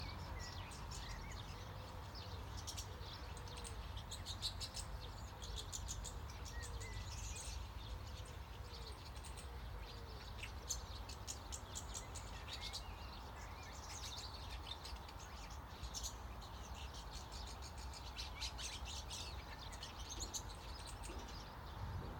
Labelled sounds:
Rosy Starling (Pastor roseus)
- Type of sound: song
- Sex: male
- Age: adult
- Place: Zürich, Zürich, Zürich, Switzerland
- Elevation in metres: 440
- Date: 2020-06-11 06:45
- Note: Vagrant (invasion) bird